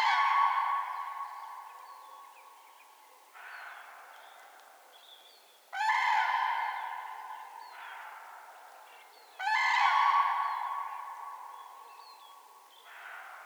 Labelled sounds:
Common Crane (Grus grus)